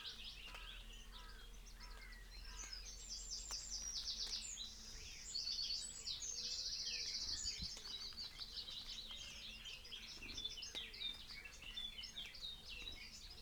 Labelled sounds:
Eurasian Blackcap (Sylvia atricapilla)